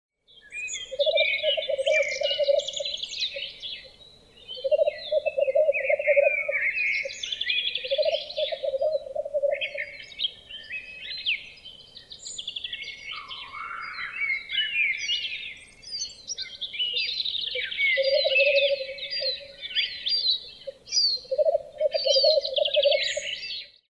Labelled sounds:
Black Grouse (Lyrurus tetrix)
- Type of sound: song
- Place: Vänge-Östfora, Uppland, Sweden
- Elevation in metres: 50
- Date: 2010-04-11
- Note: Same bird as on XC83610